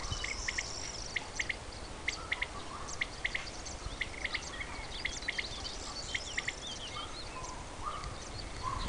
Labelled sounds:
Common Quail (Coturnix coturnix)
- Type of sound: call
- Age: adult
- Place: Vega de Granada (near Chauchina), Granada, Andalusia, Spain
- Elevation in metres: 550
- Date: 2022-04-03 08:00